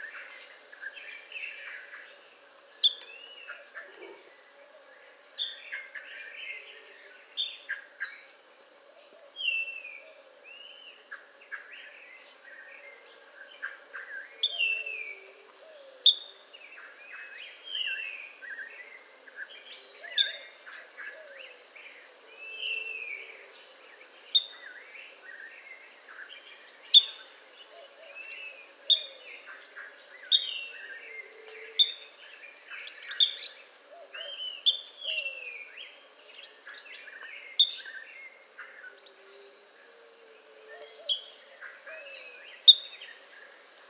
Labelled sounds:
Streak-backed Oriole (Icterus pustulatus)